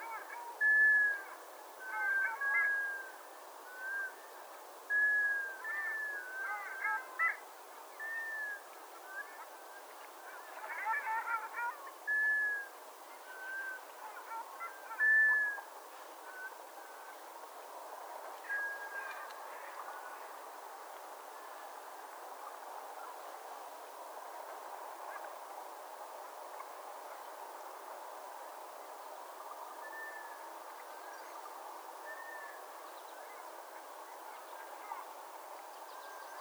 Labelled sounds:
Black Scoter (Melanitta americana)
- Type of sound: call